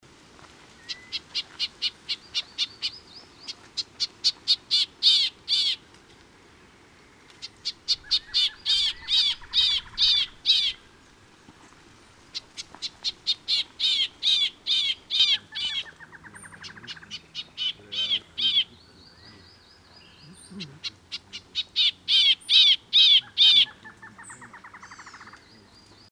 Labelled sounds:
Grey-eyed Greenlet (Hylophilus amaurocephalus)
- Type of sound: call
- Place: Chapada do Araripe. National Forest above Crato, Brazil
- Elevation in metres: 900
- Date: 2001-11-16 08:14
- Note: Araripe National Forest. Dry forest. This is Call B in our DVD-ROM 'Birds of Brazil'